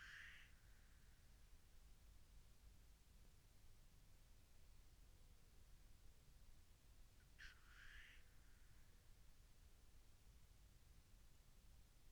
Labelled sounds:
Black Grouse (Lyrurus tetrix)